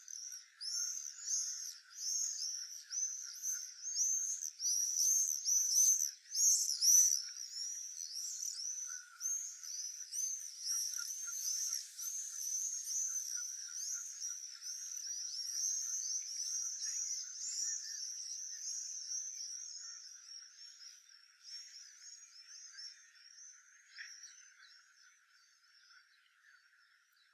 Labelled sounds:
Common Swift (Apus apus)
- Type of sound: flight call
- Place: Harelbeke, West Flanders, Flanders, Belgium
- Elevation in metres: 10
- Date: 2014-05-09 10:30